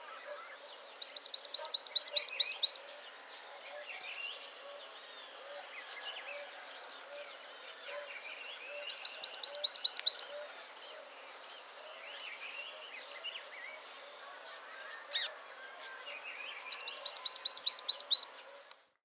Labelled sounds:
Tropical Gnatcatcher (Polioptila plumbea)
- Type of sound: song
- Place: Mana Dulce, Cundinamarca, Colombia
- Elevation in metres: 380
- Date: 2020-06-10 09:30